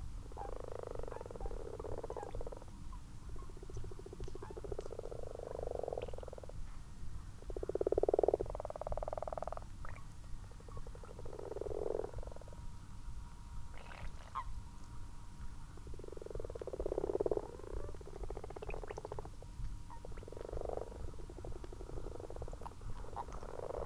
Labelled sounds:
Common Frog (Rana temporaria)
- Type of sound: advertisement call